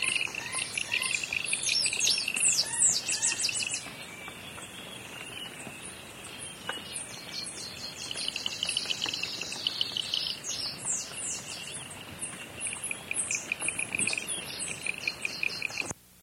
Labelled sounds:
Choco Brushfinch (Atlapetes crassus)
- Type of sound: song